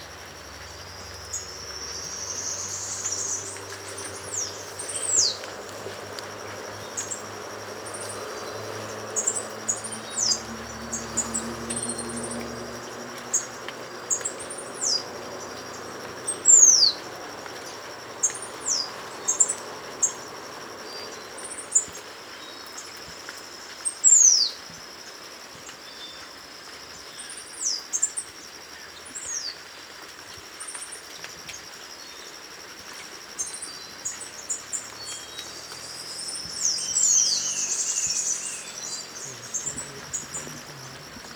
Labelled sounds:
Yellow-throated Tanager (Iridosornis analis)
- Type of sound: call
- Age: adult
- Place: ECOAN Lodge, Abra Patricia, Peru
- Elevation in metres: 2300
- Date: 2022-11-15 10:30